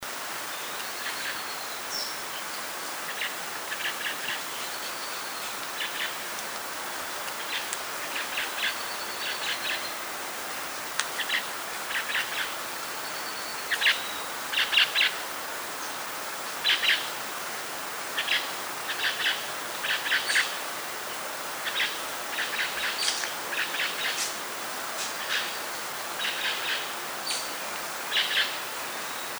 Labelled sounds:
Scaly-headed Parrot (Pionus maximiliani)
- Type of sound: flight call
- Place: Itatiaia National Park. Rio Maromba trail, Brazil
- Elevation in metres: 1190
- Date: 1998-06-28 08:50
- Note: over montane forest